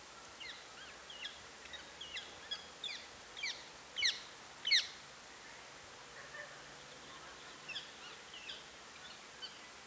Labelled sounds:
Rose-ringed Parakeet (Psittacula krameri)
- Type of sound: flight call
- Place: Gif-sur-Yvette, Essonne, Île-de-France, France
- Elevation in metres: 70
- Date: 2020-06-21 20:00